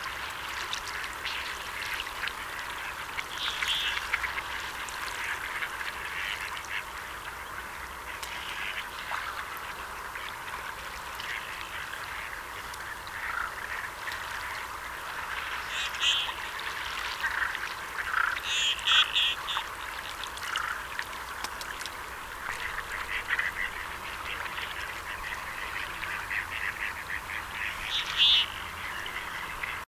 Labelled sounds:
Common Goldeneye (Bucephala clangula)
- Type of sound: song